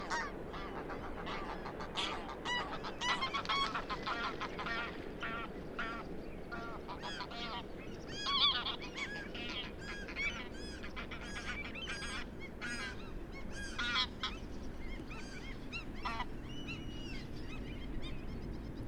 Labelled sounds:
Greylag Goose (Anser anser)
- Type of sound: call, flight call
- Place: Dervaig, Argyll and Bute, United Kingdom
- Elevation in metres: 0
- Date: 2015-04-15 06:14